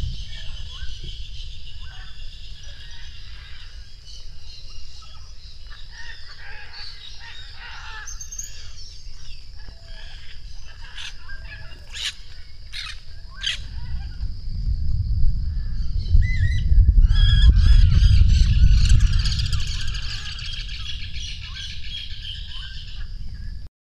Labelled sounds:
Guira Cuckoo (Guira guira)